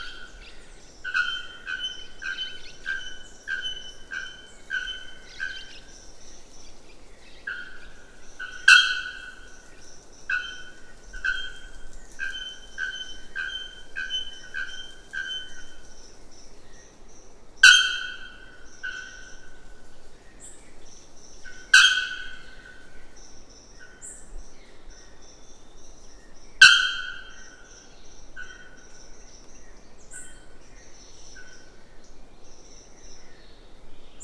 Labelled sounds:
Bare-throated Bellbird (Procnias nudicollis)
- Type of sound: song